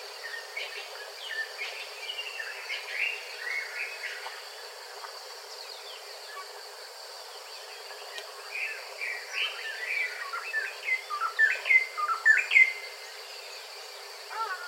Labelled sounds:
White-browed Robin-Chat (Cossypha heuglini)
- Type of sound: call